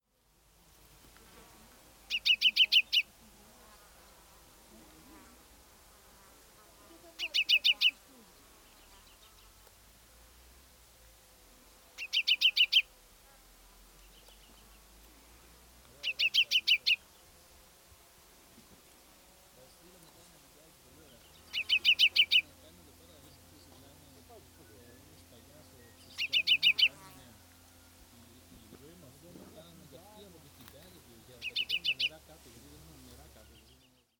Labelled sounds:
Common Chaffinch (Fringilla coelebs)
- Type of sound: call
- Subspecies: maderensis
- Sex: male
- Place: Madeira Island, Portugal
- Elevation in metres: 1100
- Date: 2020-08-05 16:30
- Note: I recorded two types of calls at the same location (possibly produced by the same bird; for the other see XC581621), which both are very different from the calls produced by the nominate subspecies